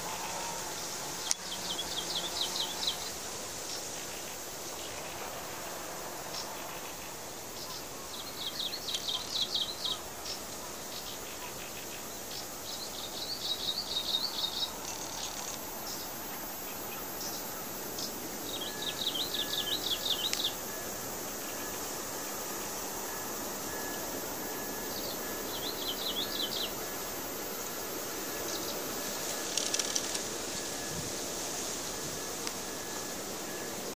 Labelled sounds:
Kamchatka Leaf Warbler (Phylloscopus examinandus)